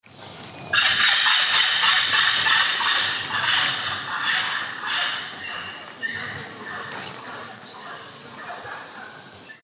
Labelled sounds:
Southern Mealy Amazon (Amazona farinosa)
- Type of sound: alarm call
- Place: Pantiacolla Lodge, Madre de Dios, Peru
- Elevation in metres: 420
- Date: 2019-09-27 16:20